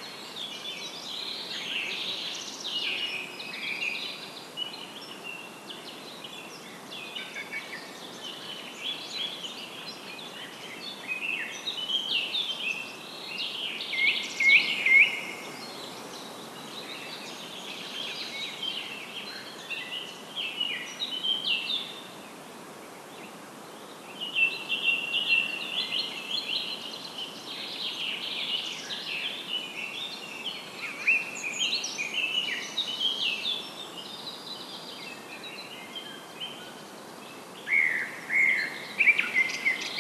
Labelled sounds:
Song Thrush (Turdus philomelos)
- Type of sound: song